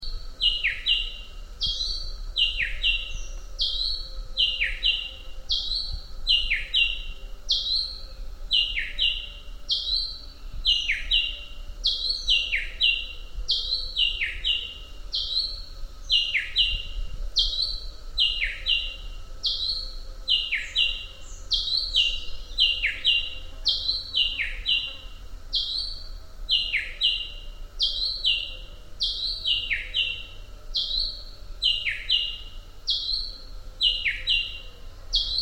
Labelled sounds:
Sulawesi Drongo (Dicrurus montanus)
- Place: Mount Lompobattang, Sulawesi, Indonesia
- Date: 2009-06-17